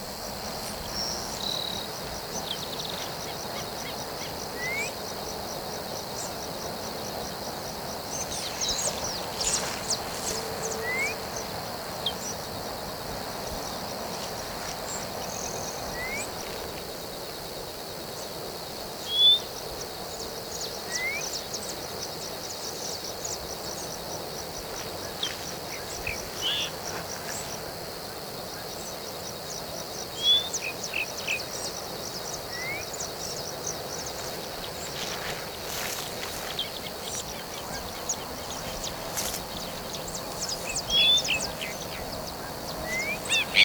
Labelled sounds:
White Monjita (Xolmis irupero)
- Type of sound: call